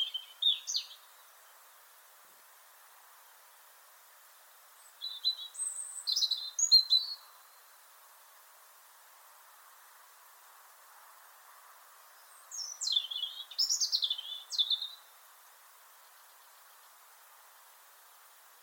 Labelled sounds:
European Robin (Erithacus rubecula)
- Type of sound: song